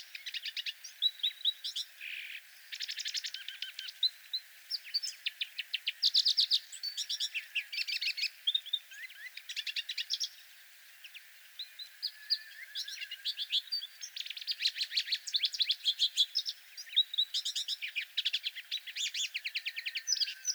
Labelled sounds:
Lawrence's Goldfinch (Spinus lawrencei)